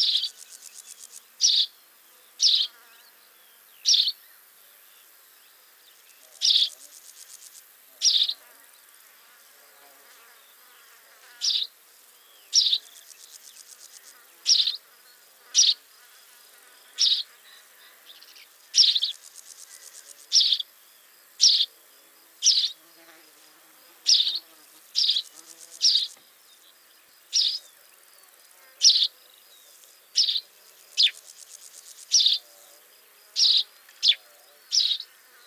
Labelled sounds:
Eurasian Tree Sparrow (Passer montanus)
- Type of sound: call